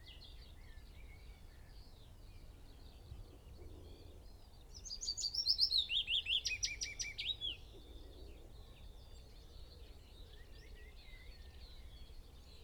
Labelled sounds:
Willow Warbler (Phylloscopus trochilus)
- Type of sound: song